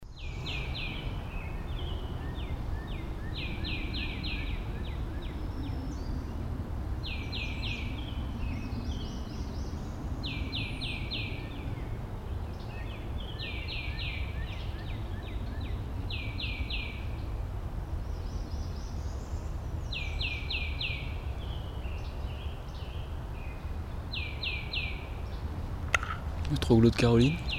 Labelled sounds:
Tufted Titmouse (Baeolophus bicolor)
- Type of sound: song
- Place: Châteauguay, Canada
- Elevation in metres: 30
- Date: 2015-05-13 09:00
- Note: Hi, I am thinking it is a Carolina wren, but I am not sure.... I already saw this species at this place so it can be a good possibility. The habitat is a tiny damp wood. Thanks for your help!! Maxime